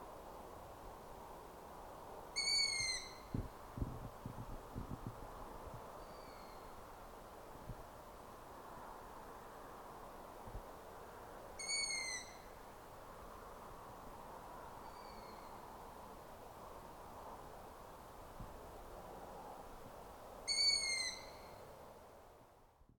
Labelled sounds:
Long-eared Owl (Asio otus)
- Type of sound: begging call